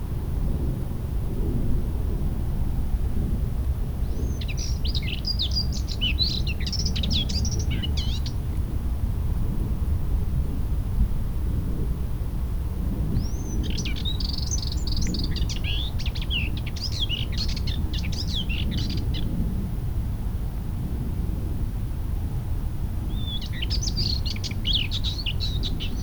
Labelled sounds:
Eastern Subalpine Warbler (Curruca cantillans)
- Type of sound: song